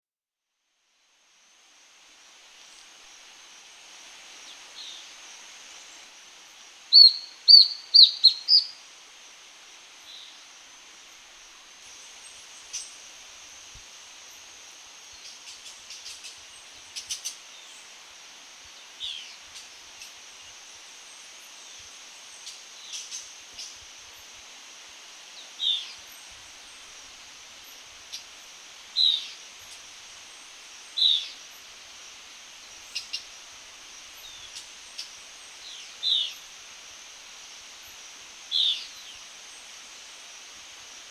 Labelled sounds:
Magdalena Antbird (Sipia palliata)
- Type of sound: call, song
- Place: Río Claro, Doradal, Antioquia, Colombia
- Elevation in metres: 1500
- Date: 2011-02-04 07:00